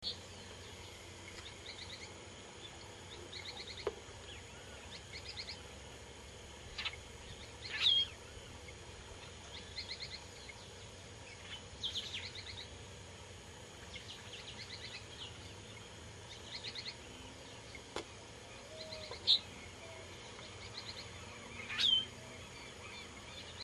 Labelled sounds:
Variable Oriole (Icterus pyrrhopterus)
- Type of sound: call
- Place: Minas, Uruguay
- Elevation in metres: 00
- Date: 2006-10-29 15:05